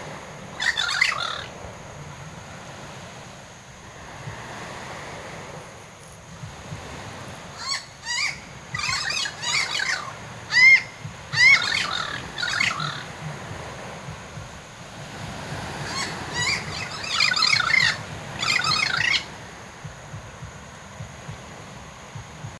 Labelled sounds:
Cuban Crow (Corvus nasicus)
- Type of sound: call